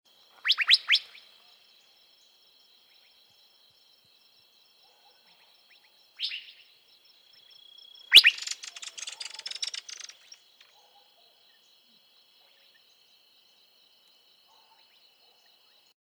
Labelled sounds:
Curve-billed Thrasher (Toxostoma curvirostre)
- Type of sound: call, churr/rattle call
- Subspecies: celsum
- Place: Portal, Arizona, United States
- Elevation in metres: 1400
- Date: 2012-09-25 18:33